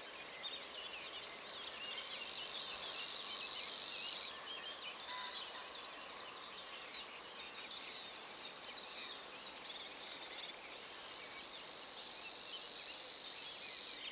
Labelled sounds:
Savi's Warbler (Locustella luscinioides)